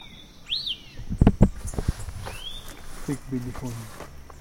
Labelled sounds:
Thick-billed Euphonia (Euphonia laniirostris)
- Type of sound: call
- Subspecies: melanura
- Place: Ridge south of Miazi, Nangaritza, Zamora-Chinchipe, Ecuador
- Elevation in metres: 1100
- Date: 2020-01-31 16:33